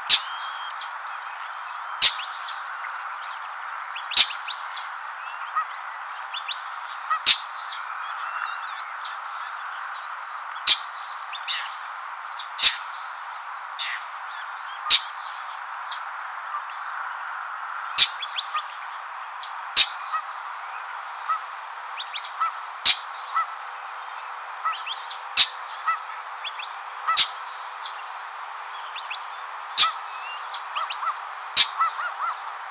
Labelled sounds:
Northern Mockingbird (Mimus polyglottos)
- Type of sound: call